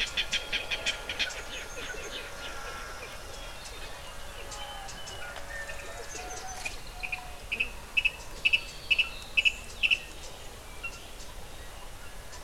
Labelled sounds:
Virginia Rail (Rallus limicola)
- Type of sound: song